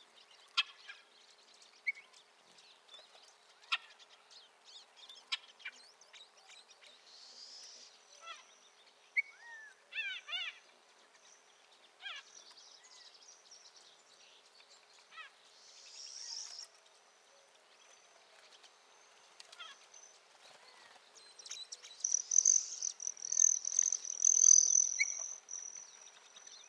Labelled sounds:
Scott's Oriole (Icterus parisorum)
- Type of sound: call